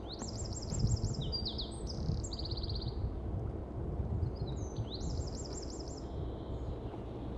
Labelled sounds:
Eurasian Wren (Troglodytes troglodytes)
- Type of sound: song
- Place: Davydiv, Pustomytivs'kyi district, L'vivs'ka oblast, Ukraine
- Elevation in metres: 340
- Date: 2021-04-26 13:00